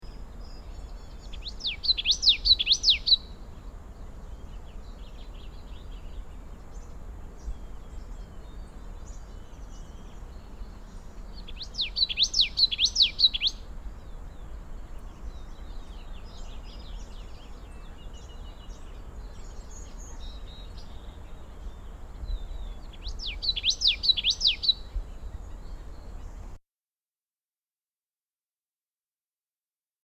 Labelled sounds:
Common Yellowthroat (Geothlypis trichas)
- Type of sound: song
- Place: Am Mexico Mx, Distrito Federal, Xochimilco
- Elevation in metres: 2300
- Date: 2010-06-22 9:35